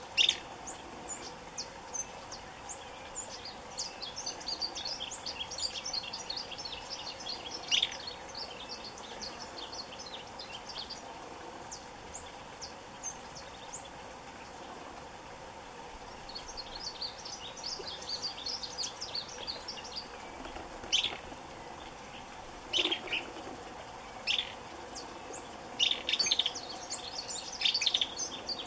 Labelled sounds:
Tawny-crowned Pygmy Tyrant (Euscarthmus meloryphus)